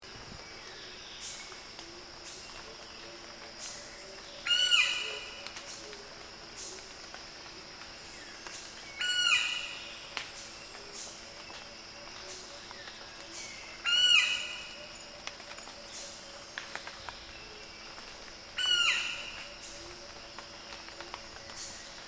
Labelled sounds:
White-bellied Woodpecker (Dryocopus javensis)
- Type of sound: call
- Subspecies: multilunatus
- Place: Mindanao; Zamboanga, Pasonanca Watershed Reserve, Japa, Philippines
- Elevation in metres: 500
- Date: 2009-12-13
- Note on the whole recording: Previously published on AVoCet as AV10919. Certainty: 100%. ID determined by: not specifically indicated; recordist normally sees birds recorded and indicates if any question. GPS: recordist's estimate